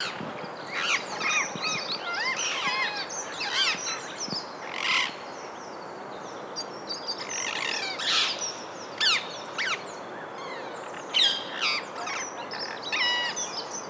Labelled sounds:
Alexandrine Parakeet (Psittacula eupatria)
- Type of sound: call, subsong
- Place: Rheinisch-Bergischer Kreis (near Leverkusen), Köln, Nordrhein-Westfalen, Germany
- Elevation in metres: 40
- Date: 2020-01-19 10:50